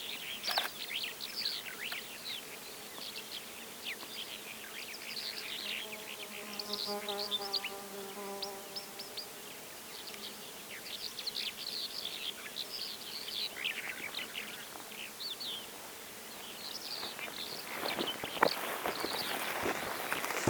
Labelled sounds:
Bimaculated Lark (Melanocorypha bimaculata)